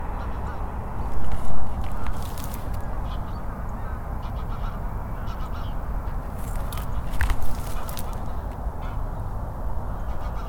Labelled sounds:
Rustic Bunting (Emberiza rustica)
- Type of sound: flight call
- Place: Övre Föret, Uppsala, Uppsala län, Sweden
- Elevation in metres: 0
- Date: 2022-09-05 08:30
- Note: Call coming from bird flying over, maybe after being flushed. I took it for rustic bunting in field, but the species are rarely (but still likely to be) seen in the area so I want to have some second opinions first. Unfortuneately I did not manage to see any bird from which the call could have come from... I was standing near a ditch in proximity to a meadow, forest aprox 50m away. I do not think the call can come from a song thrush because it is too frequently repeated and sounding more like rustic. It is clearly flying away from me and is therefore a flight call